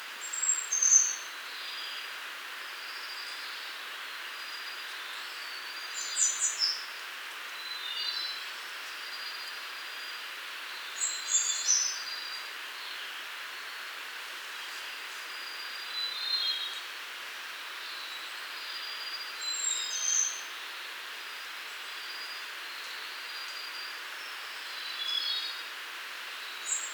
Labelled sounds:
Snowy-browed Flycatcher (Ficedula hyperythra)
- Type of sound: call
- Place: Nanheng, Taiwan
- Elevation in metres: 2500
- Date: 2020-06-17 08:00